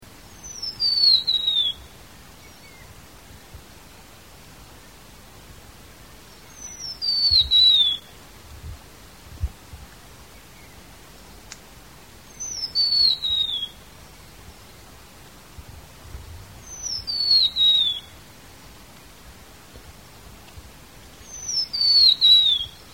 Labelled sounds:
Chestnut-bellied Mountain Tanager (Dubusia castaneoventris)
- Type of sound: song
- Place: Cotapata Trail (behind the petrol station), La Paz, Bolivia
- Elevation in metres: 2950
- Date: 1999-09-01 8:33